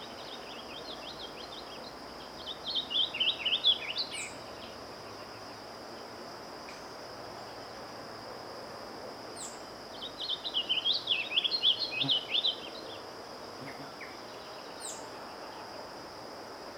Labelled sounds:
Masked Yellowthroat (Geothlypis aequinoctialis)
- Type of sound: song